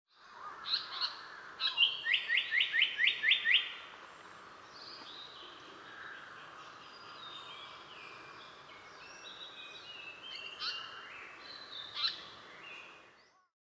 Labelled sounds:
Japanese Paradise Flycatcher (Terpsiphone atrocaudata)
- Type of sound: call, song
- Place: Mi-ike, Miyazaki Prefecture, Japan
- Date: 2015-05-23 11:00